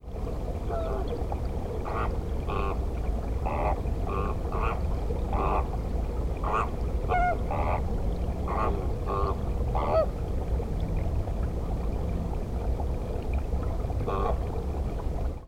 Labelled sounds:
Greater Flamingo (Phoenicopterus roseus)
- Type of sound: call
- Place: Arrondissement de Narbonne (near Gruissan), Aude, Occitanie, France
- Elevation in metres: 0
- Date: 2021-08-02 04:00